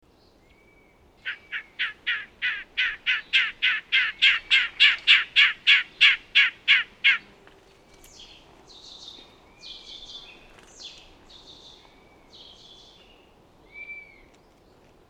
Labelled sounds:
Spotted Wren (Campylorhynchus gularis)
- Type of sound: call
- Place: Volcan Fuego, Jalisco, Mexico
- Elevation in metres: 2200
- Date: 2015-05-29 15:30